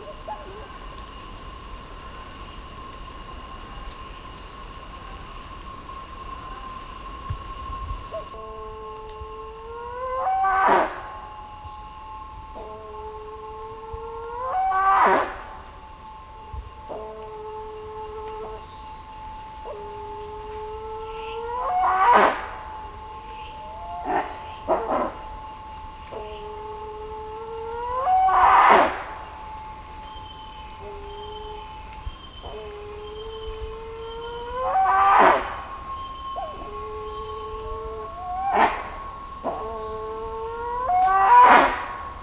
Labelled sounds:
Spix's Guan (Penelope jacquacu)
- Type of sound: call